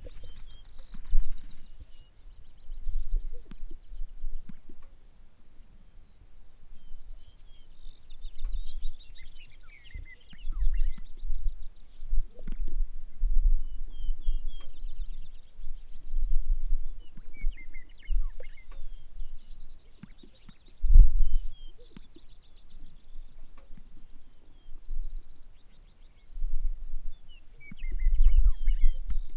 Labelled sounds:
Sage Grouse (Centrocercus urophasianus)